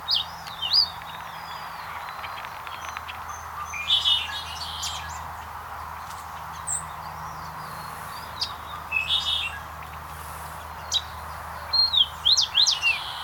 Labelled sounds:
Sooty Fox Sparrow (Passerella unalaschcensis)
- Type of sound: song
- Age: adult
- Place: Swan Lake, Victoria, B.C., Canada
- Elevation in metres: 10
- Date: 2021-10-07 17:10
- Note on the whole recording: Several calls from single individual in dense bushes